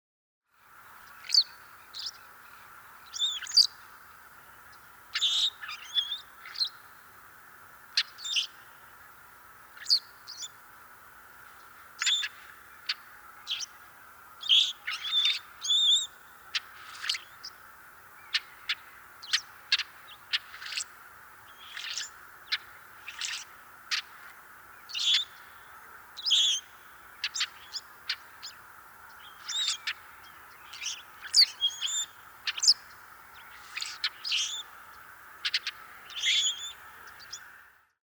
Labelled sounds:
Brewer's Blackbird (Euphagus cyanocephalus)
- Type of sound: call, song
- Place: San Diego, San Diego County, California, United States
- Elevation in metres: 10
- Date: 2012-11-22 08:54